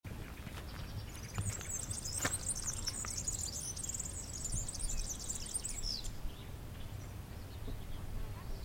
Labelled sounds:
European Serin (Serinus serinus)
- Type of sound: song
- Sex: male
- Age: adult
- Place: Breisgau-Hochschwarzwald (near Ihringen), Freiburg, Baden-Württemberg, Germany
- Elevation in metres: 240
- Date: 2021-06-27 11:30
- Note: habitat wineyard recording device Sony PCM A10 no filtering